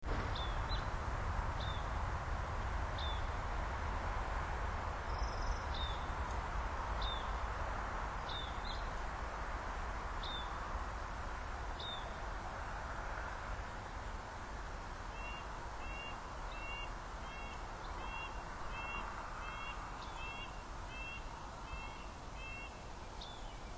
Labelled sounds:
American Dusky Flycatcher (Empidonax oberholseri)
- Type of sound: call
- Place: Sheridan Lake, Cariboo, British Columbia, Canada
- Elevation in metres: 1300
- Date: 2010-06-14 13:15
- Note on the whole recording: Recorded on breeding territory